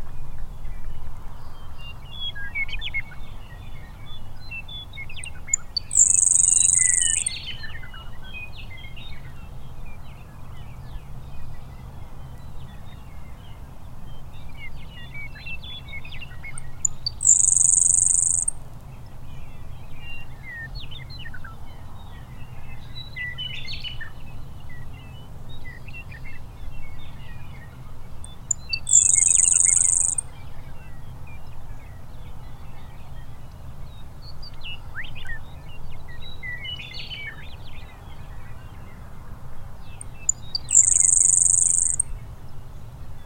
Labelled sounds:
Grasshopper Sparrow (Ammodramus savannarum)
- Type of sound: song